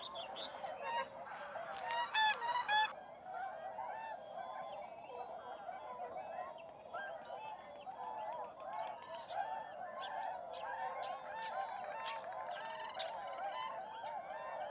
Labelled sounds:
Siberian Crane (Leucogeranus leucogeranus)